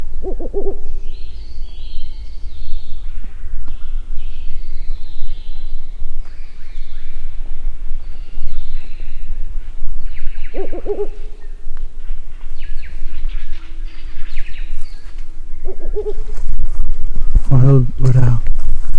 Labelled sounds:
Mottled Wood Owl (Strix ocellata)
- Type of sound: song
- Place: Thane, Maharashtra, India
- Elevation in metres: 140
- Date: 2019-01-11 20:00